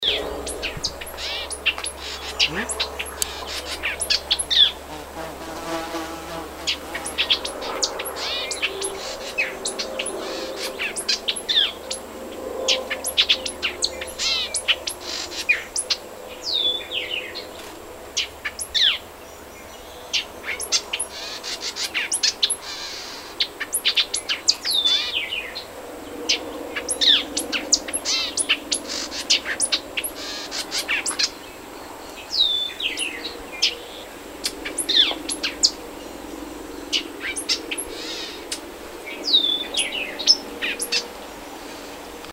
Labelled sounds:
White-eyed Vireo (Vireo griseus)
- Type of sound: song
- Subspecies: maynardi
- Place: Shark Valley, Everglades National Park, Florida, United States
- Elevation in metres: 0
- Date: 2013-04-09 11:30